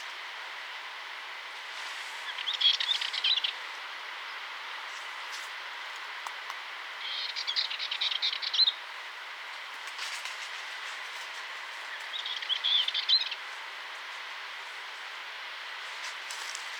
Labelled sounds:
Dartford Warbler (Curruca undata)
- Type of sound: song